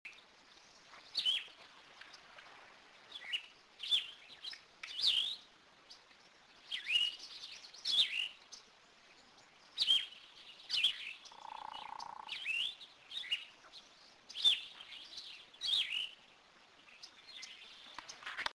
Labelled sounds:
Plumbeous Vireo (Vireo plumbeus)
- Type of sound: song
- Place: Patagonia Lake, Santa Cruz County, AZ, United States
- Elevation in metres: 1180
- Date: 2009-03-31 8:30